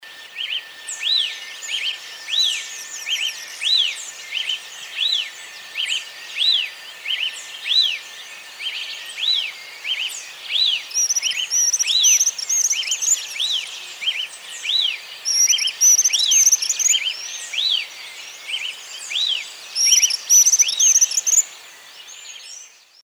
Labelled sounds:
Brazilian Tanager (Ramphocelus bresilia)
- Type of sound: dawn song
- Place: Ubatuba, SP. Corcovado, Brazil
- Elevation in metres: 40
- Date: 1997-12-06 05:52
- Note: In scrubby secondary growth near humid forest. Not seen singing. A male approached on playback of this recording